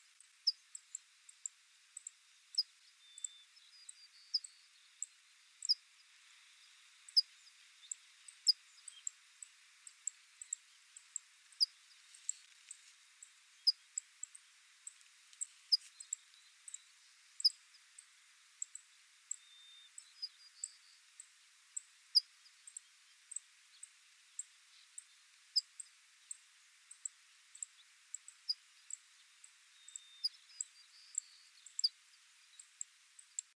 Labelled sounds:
Bell's Sparrow (Artemisiospiza belli)